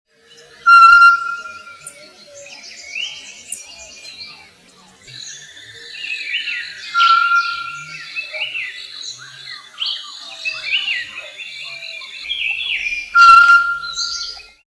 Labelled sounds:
Thicket Tinamou (Crypturellus cinnamomeus)
- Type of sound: song
- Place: Santa Rosa National Park, Costa Rica